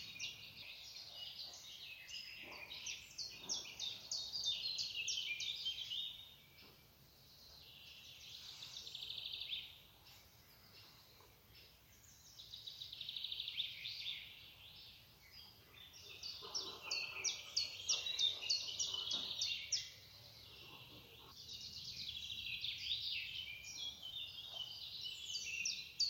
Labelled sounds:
Common Chiffchaff (Phylloscopus collybita)
- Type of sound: song